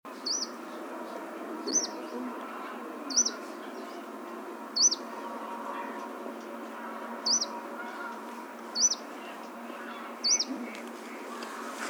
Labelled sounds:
Brooks's Leaf Warbler (Phylloscopus subviridis)
- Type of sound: call
- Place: Sultanpur Bird Sanctuary, India
- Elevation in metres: 220
- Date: 2013-01-20 07:30